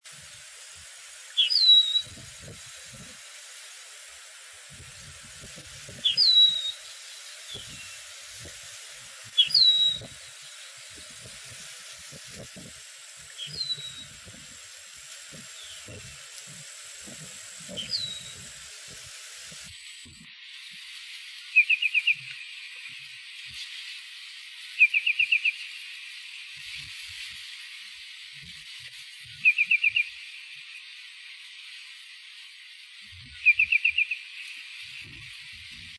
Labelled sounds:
Scarlet-headed Blackbird (Amblyramphus holosericeus)
- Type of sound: call
- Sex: female, male
- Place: Parque P. Iberá, Mercedes Department, Corrientes, Argentina
- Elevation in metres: 70
- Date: 1999-09-23 07:00
- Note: First: calls from a blackbird (unknown sex) perched on a willow 10 m above water. Second: call types from a blackbird seen in emergent marsh vegetation 40 m away from the first. Perhaps a pair